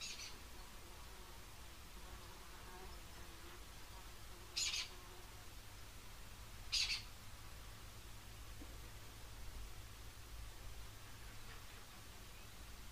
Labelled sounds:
Lesser Kestrel (Falco naumanni)